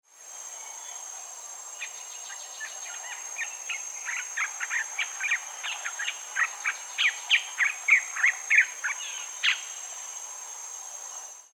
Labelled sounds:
Yellow-whiskered Greenbul (Eurillas latirostris)
- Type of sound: song
- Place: Ruhija, Bwindi Impenetrable Forest, Kisoro, Western Region, Uganda
- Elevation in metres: 2400
- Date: 2015-02-25 14:39